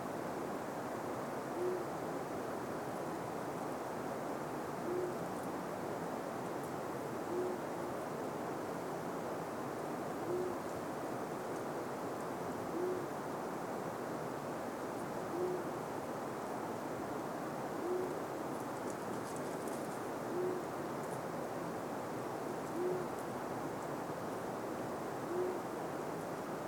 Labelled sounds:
Long-eared Owl (Asio otus)
- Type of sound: song